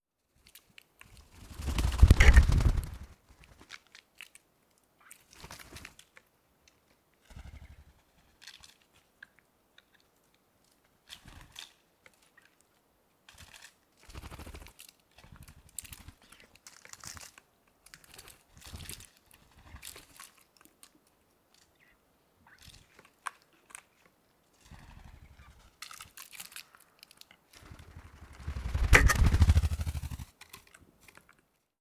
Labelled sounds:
Siberian Jay (Perisoreus infaustus)
- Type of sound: wing flutter
- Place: Krokträsket, Juktådalen, Sorsele, Sweden
- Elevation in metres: 500
- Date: 2019-04-11 05:30